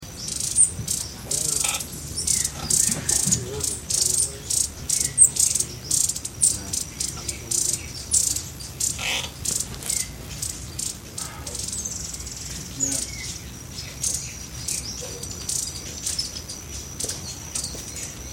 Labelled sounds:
Violet-headed Hummingbird (Klais guimeti)
- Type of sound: call
- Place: Waqanki Lodge, Peru
- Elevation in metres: 1000
- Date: 2017-07-27 17:48